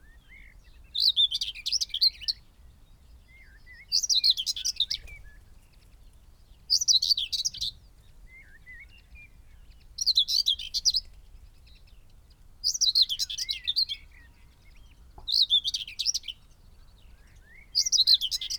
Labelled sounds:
Common Whitethroat (Curruca communis)
- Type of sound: song